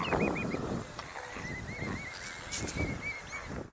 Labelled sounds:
Common Redshank (Tringa totanus)
- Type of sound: song
- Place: Quinta da Rocha, Portimão, Faro, Portugal
- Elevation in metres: 10
- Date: 2022-08-29 11:58